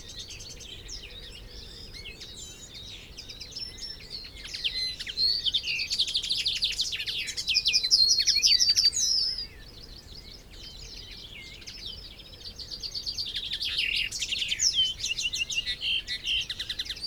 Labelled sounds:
Common Chaffinch (Fringilla coelebs)
- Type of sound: song